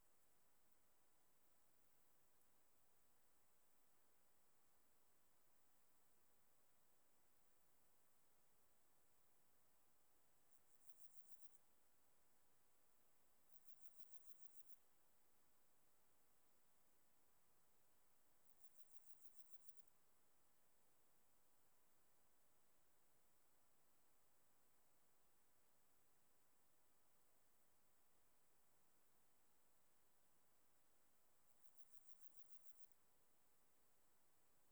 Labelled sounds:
Uhagon's Grasshopper (Omocestus uhagonii)
- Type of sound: calling song